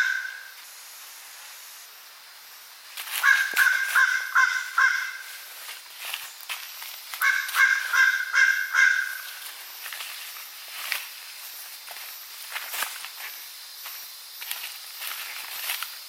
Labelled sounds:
Bismarck Crow (Corvus insularis)
- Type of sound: call